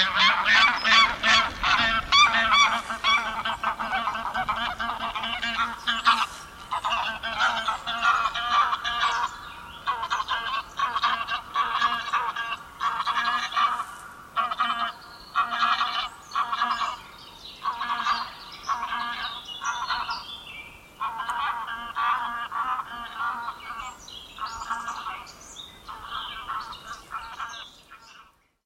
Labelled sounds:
Greylag Goose (Anser anser)